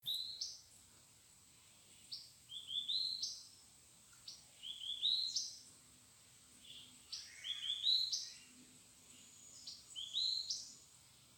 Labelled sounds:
Yellow-breasted Boatbill (Machaerirhynchus flaviventer)
- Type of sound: call, song
- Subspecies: secundus
- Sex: male
- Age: adult
- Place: Black Mountain Road, Kuranda, Australia
- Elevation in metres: 340
- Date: 2019-12-28 12:03